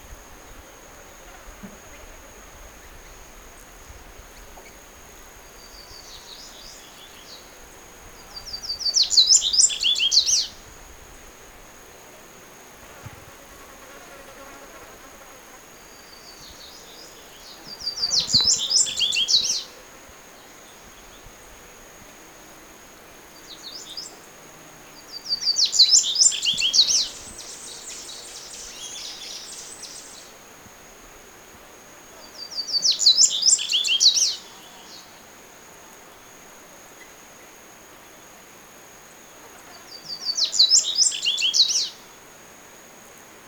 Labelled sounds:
Yellow-bellied Seedeater (Sporophila nigricollis)
- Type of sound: song